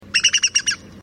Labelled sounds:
Iberian Green Woodpecker (Picus sharpei)
- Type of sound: call
- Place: Embassament d'Utxesa-Secà, Segrià, Catalunya, Spain
- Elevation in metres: 150
- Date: 2013-03-09 18:36